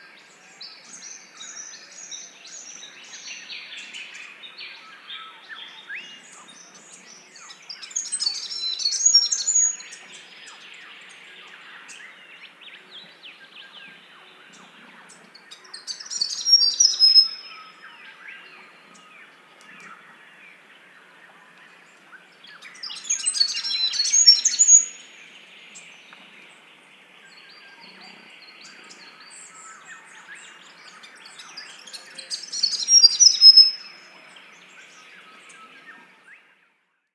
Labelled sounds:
Grey Fantail (Rhipidura albiscapa)
- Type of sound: song